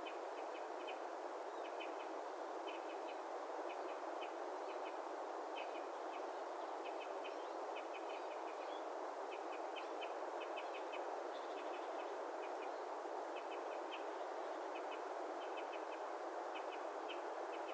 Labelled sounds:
Red Crossbill (Loxia curvirostra)
- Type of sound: call